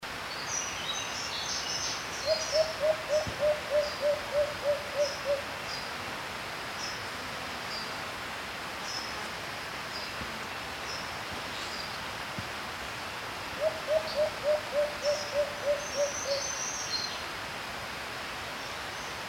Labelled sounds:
Bar-tailed Cuckoo-Dove (Macropygia nigrirostris)
- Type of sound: song
- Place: 1 km N 'Warili Lodge', below Tari Gap, Southern Highlands, Papua New Guinea
- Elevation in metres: 1950
- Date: 2006-12-28 9:45
- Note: Seen poorly. Tape ref. B 623-632